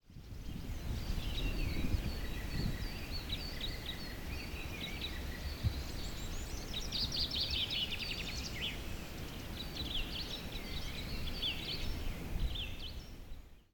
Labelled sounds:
Red Crossbill (Loxia curvirostra)
- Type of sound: call, flight call
- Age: adult
- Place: Arrondissement de Bonneville (near Cordon), Haute-Savoie, Auvergne-Rhône-Alpes, France
- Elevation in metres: 900
- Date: 2024-03-14 10:00